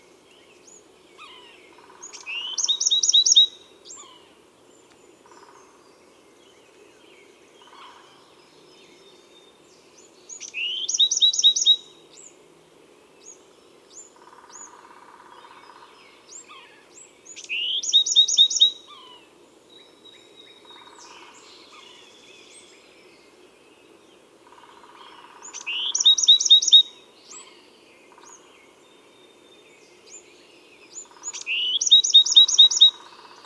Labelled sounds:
Bewick's Wren (Thryomanes bewickii)
- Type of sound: song
- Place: Mission Creek Nature Park (near Olympia), Thurston County, Washington, United States
- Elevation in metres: 50
- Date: 2019-05-05 06:36